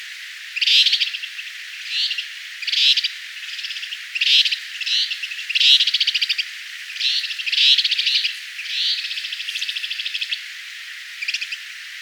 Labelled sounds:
Black-faced Laughingthrush (Trochalopteron affine)
- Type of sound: call
- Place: below Lama Camp, north slope, India
- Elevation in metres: 2100
- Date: 2024-02-23 11:00